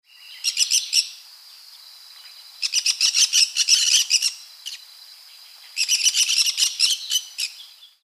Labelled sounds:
Green-cheeked Parakeet (Pyrrhura molinae)
- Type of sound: call
- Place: Acambuco, Tartagal, Salta, Argentina
- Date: 2005-03-25